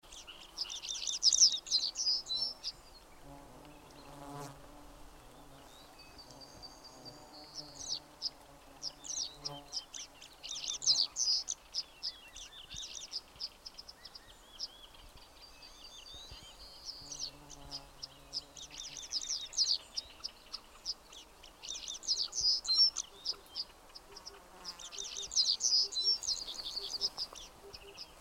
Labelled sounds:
Blyth's Pipit (Anthus godlewskii)
- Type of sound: song
- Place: Zhemchug, Tunkinsky District, Buryatiya Republits, Russian Federation
- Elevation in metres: 700
- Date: 2019-06-09 10:00